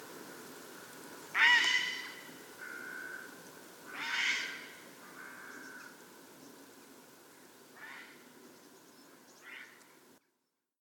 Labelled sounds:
Grey Heron (Ardea cinerea)
- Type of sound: call
- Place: Saint-Lucien, Yvelines, Île-de-France, France
- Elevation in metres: 150
- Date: 2020-09-07 08:30